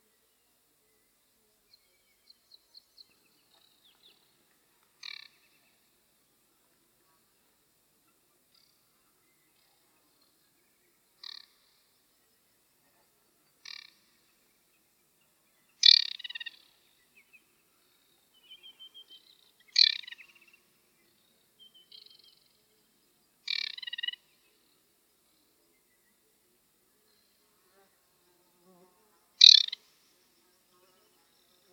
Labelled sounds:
Aquatic Warbler (Acrocephalus paludicola)
- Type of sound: song